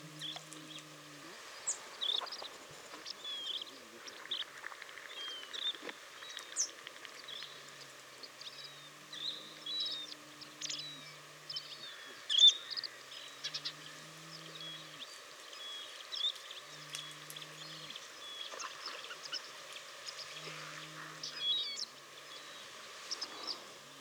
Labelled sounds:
Curlew Sandpiper (Calidris ferruginea)
- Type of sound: flight call
- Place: Zereg, Khovd, Mongolia
- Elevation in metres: 1100
- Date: 2022-09-04 08:30